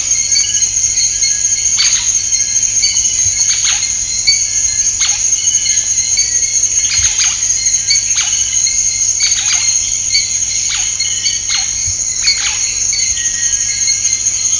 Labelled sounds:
Olive-backed Foliage-gleaner (Automolus infuscatus)
- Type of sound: call
- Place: Cocha Cashu Biological Station, Manu National Park, Peru
- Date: 2001-10-06
- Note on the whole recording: long series of loud call notes. Habitat: Evergreen lowland forest, Flood plain forest. Ref: CC12B373